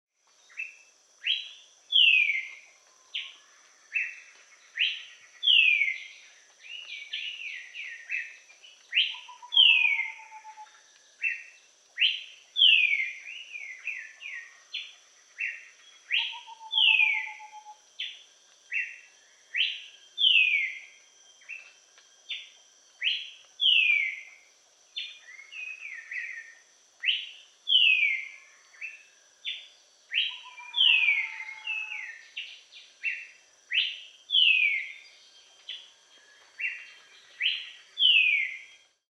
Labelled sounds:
Horsfield's Babbler (Malacocincla sepiaria)
- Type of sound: song
- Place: Blau trail. Taman Negara, Pahang, Malaysia
- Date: 2014-06-02 09:30